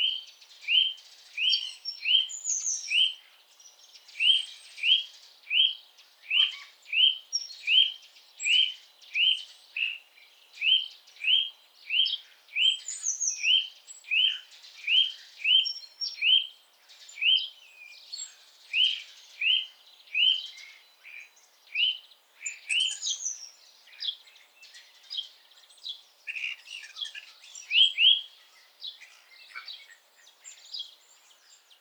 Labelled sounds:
Eurasian Nuthatch (Sitta europaea)